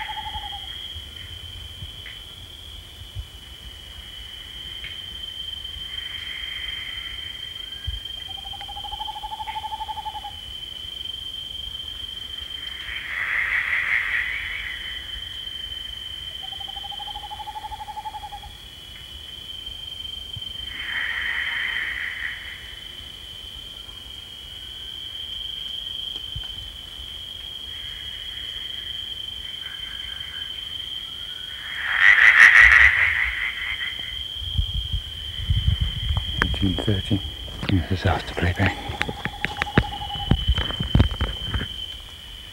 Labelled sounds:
'Santa Marta' Screech-Owl (Megascops sp)
- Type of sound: song